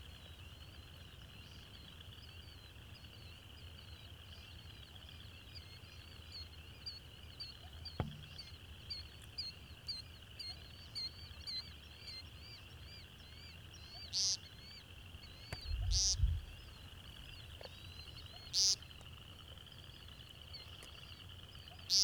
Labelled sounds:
American Woodcock (Scolopax minor)
- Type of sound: call